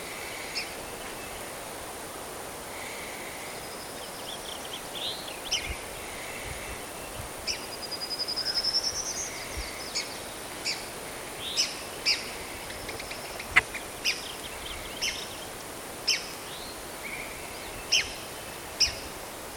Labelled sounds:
Red-cockaded Woodpecker (Leuconotopicus borealis)
- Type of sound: call
- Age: adult
- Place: Brent, Bibb County, Alabama, United States
- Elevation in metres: 160
- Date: 2024-04-28 12:23
- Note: Bird actively foraging among longleaf pines, its favored habitat